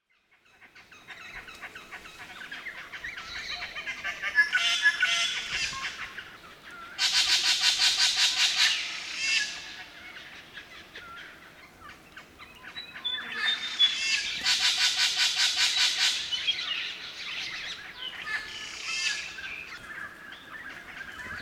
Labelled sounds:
Spangled Drongo (Dicrurus bracteatus)
- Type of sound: call, song
- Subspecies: baileyi
- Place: Kakadu National Park (near Kakadu), Northern Territory, Australia
- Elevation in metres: 80
- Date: 2012-08-16 06:00
- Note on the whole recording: Several birds calling and chasing one another around. Some shortening of intervals applied